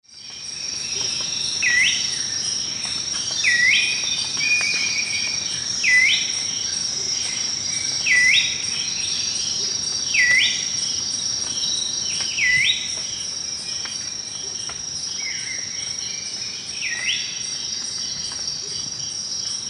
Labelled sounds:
Blue-backed Manakin (Chiroxiphia pareola)
- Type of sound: call
- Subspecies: napensis
- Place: Pastaza: Churunalpi, 5 km N Canelos, Ecuador
- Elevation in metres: 600
- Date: 1996-09-15 05:58